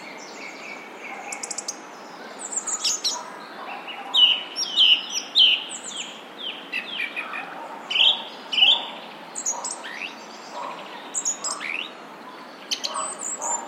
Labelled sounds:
Song Thrush (Turdus philomelos)
- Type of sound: song